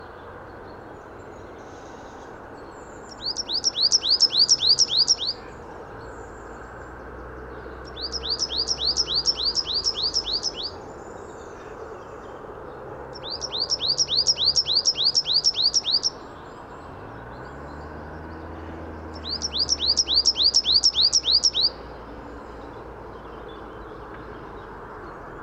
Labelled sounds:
Coal Tit (Periparus ater)
- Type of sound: song
- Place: Station Cross (near Blarney), Cork, County Cork, Ireland
- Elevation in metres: 40
- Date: 2022-01-30 10:00